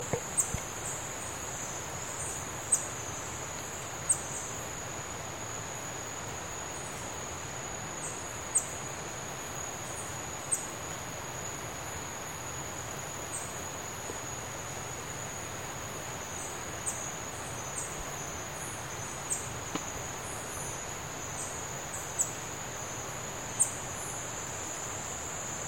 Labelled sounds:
Scarlet-browed Tanager (Heterospingus xanthopygius)
- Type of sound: call
- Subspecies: berliozi
- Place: Guambupe River 0°7'58.3''N 78°54'39.0''O, Ecuador
- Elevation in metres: 700
- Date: 2012-07-06 17:27